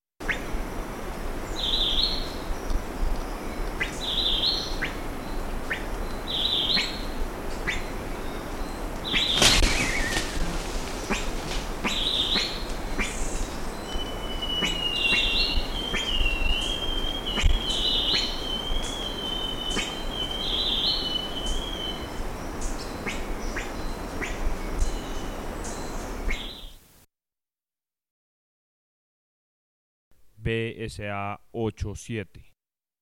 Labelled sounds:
Salvin's Curassow (Mitu salvini)
- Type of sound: call
- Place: Territorio Kofán, Ipiales, Nariño, Colombia
- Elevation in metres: 800